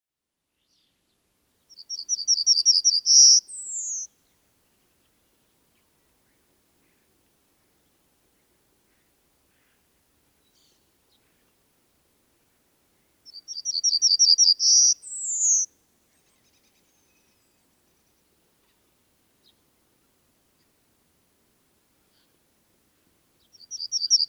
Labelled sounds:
Yellowhammer (Emberiza citrinella)
- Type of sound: song
- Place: Dvietes paliene, Ilūkstes novads, Latvia
- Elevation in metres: 90
- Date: 2012-04-05 09:00